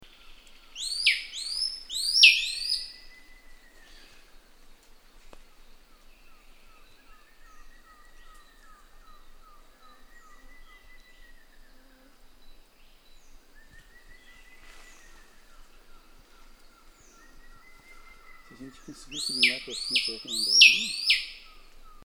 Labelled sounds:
Cinnamon-vented Piha (Lipaugus lanioides)
- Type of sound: canto
- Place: Mata do Passarinho, Macarani-BA, Bahia, Brazil
- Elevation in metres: 680
- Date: 2016-09-08 10:30
- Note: remarks:Fotografia do indivíduo; habitat:Mata Atlântica; recorder:Sony PCM-M10; microphone:Sennheiser ME-066; volume setting:4.; weather:Ensolarado